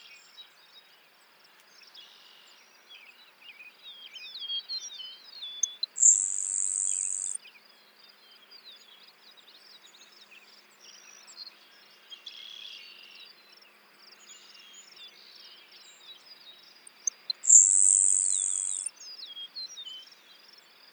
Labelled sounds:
Grasshopper Sparrow (Ammodramus savannarum)
- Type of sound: song